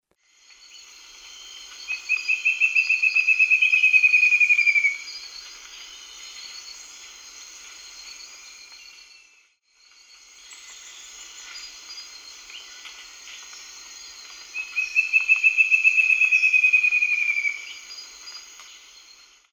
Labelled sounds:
Spot-crowned Antvireo (Dysithamnus puncticeps)
- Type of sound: song
- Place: Esmeraldas: Corriente Grande, Salto del Bravo, Río Bravo, Ecuador
- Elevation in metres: 200
- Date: 1999-11-14